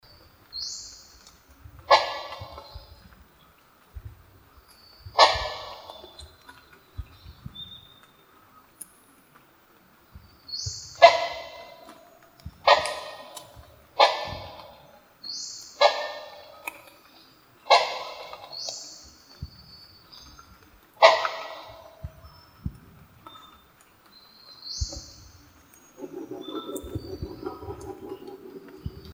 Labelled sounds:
Rufous-necked Hornbill (Aceros nipalensis)
- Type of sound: call
- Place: Sessni Camp, Eaglenest, Arunachal Pradesh, India
- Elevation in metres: 1200
- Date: 2017-05-06 09:00